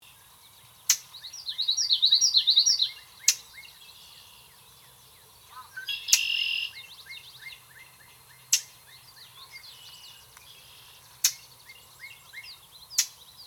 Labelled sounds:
Brown Thrasher (Toxostoma rufum)
- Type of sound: alarm call, call
- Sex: female, male
- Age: adult
- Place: Tama (near Burlington), Des Moines, Iowa, United States
- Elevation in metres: 220
- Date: 2020-07-21 15:30
- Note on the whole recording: About 5m away in hedgerow. Pair, possibly near nest or young